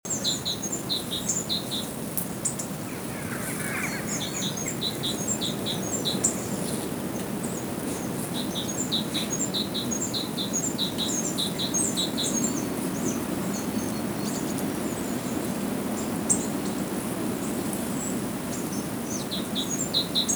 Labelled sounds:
Hawfinch (Coccothraustes coccothraustes)
- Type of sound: call
- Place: Bratislava, Bratislava IV, Bratislava Region, Slovakia
- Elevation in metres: 140
- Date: 2022-01-21 11:00
- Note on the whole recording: High-passed, normalized, few trees, regular roost places for this species